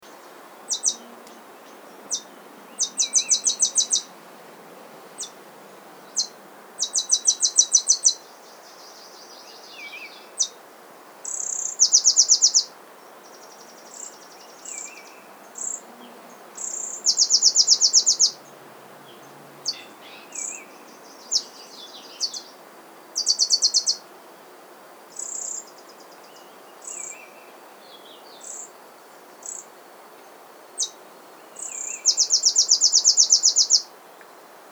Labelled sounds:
Sichuan Leaf Warbler (Phylloscopus forresti)
- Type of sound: call, song
- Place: Wolong-Balangshan Rd, bends below tunnel, Sichuan, China
- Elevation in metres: 3400
- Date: 2013-05-28 12:00